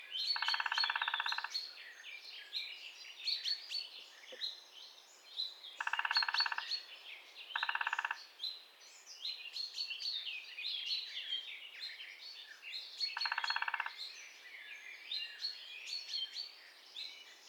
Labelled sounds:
Lesser Spotted Woodpecker (Dryobates minor)
- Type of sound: drumming
- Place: Almbacken, Säterdalen, Sweden
- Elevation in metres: 130
- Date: 2014-05-29 05:09
- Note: Drumming from a bird in thick deciduous forest in the valley. The bird was not seen at the moment of the recording, but later. High pass filtered